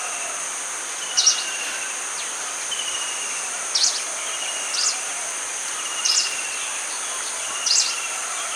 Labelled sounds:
Green Warbler (Phylloscopus nitidus)
- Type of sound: call
- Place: Kudawa town, Ratnapura, Sabaragamuwa Province, Sri Lanka
- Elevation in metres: 300
- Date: 2007-03-05 09:00
- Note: One in small trees at Blue Magpie Lodge